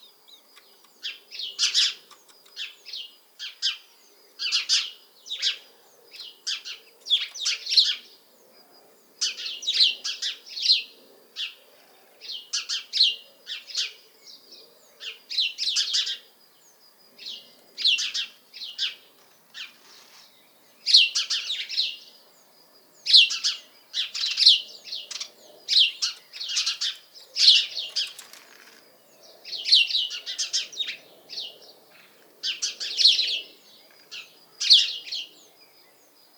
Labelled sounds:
House Sparrow (Passer domesticus)
- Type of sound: song